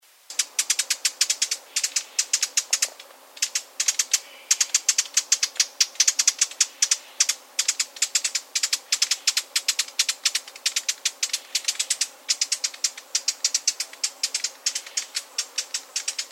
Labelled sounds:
Grey-breasted Wood Wren (Henicorhina leucophrys)
- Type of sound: call
- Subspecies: leucophrys
- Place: Ecuador Cabañas San Isidro, Cosanga, Napo, Ecuador
- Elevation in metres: 2100
- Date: 2001-11-11 12:00